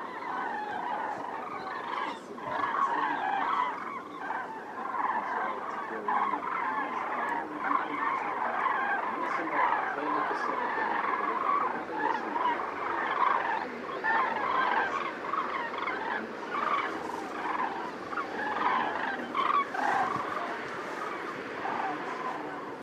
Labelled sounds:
Common Crane (Grus grus)
- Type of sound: flight call